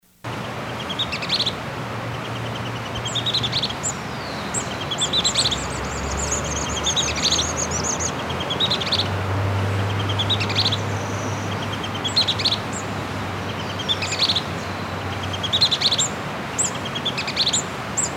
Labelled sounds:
Mouse-colored Tyrannulet (Phaeomyias murina)
- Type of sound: dawn song
- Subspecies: incomta
- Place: Imbabura: 12 km N Salinas, near turnoff to La Concepción, Ecuador
- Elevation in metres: 1300
- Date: 2012-02-26 06:00
- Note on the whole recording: (ssp presumed). Second sound recording from Ecuador and first from W Ecuador